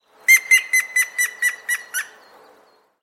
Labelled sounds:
Grey-headed Woodpecker (Picus canus)
- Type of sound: song
- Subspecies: jessoensis
- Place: West Daejeon, South Korea
- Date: 2012-04-28 08:34
- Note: Bird observed